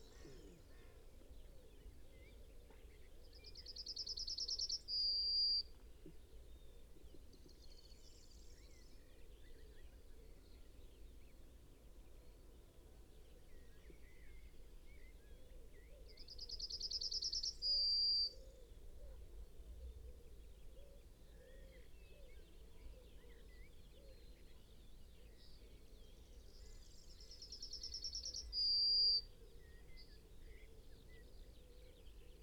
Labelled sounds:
Yellowhammer (Emberiza citrinella)
- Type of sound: song